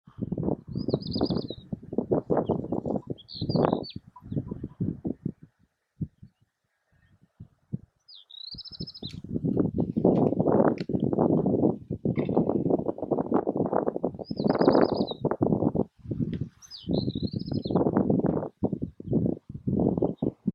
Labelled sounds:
Common Redstart (Phoenicurus phoenicurus)
- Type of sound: song
- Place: Avers, Hinterrhein, Graubünden, Switzerland
- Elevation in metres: 2100
- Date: 2017-06-20 14:30